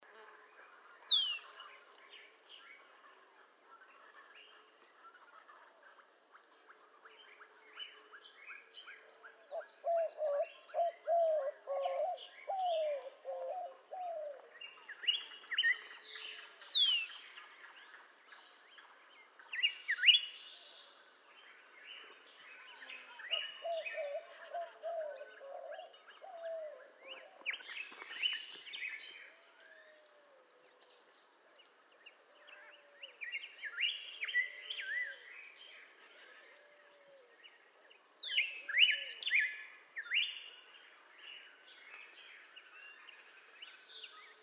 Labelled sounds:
Rose-throated Becard (Pachyramphus aglaiae)
- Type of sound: call
- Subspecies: albiventris
- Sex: female
- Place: Cañón Cieneguilla, Alamos, Sonora, MX, Mexico
- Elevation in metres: 400
- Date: 2018-07-22 08:25
- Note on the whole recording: a half dozen simple and more complex calls from a female